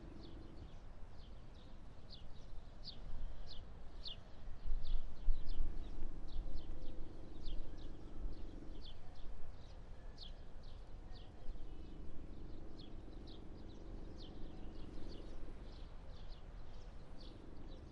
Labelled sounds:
House Sparrow (Passer domesticus)
- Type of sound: call